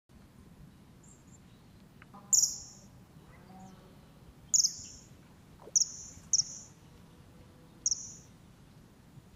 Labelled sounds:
Common Kingfisher (Alcedo atthis)
- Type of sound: call
- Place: Oder-Spree (near Storkow (Mark)), Brandenburg, Germany
- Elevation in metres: 30
- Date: 2019-08-19 06:08
- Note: he hunts a competitor